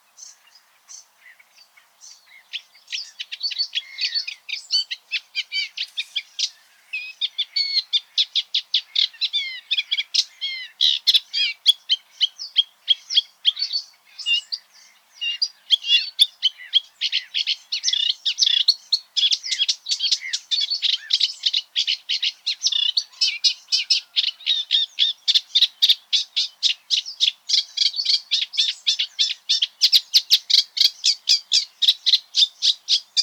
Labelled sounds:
Eurasian Reed Warbler (Acrocephalus scirpaceus)
- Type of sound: song
- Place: Bernissart, Hainaut, Wallonie, Belgium
- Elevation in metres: 20
- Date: 2020-06-10 10:00